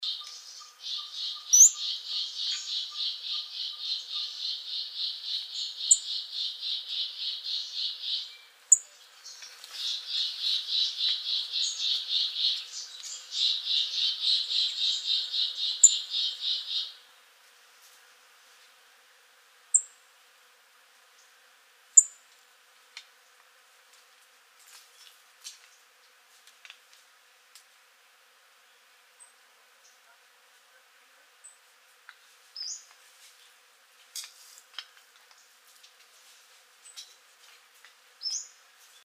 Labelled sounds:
Pacific-slope Flycatcher (Empidonax difficilis)
- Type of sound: call
- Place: Arroyo La Aduana, Álamos, Sonora, Mexico
- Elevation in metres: 700
- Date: 2014-12-16 08:38
- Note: mpn and fpn in the first part being given by the same bird, another bird giving mpn more distantly; wintering; individuals nos. 1 and 2 recorded today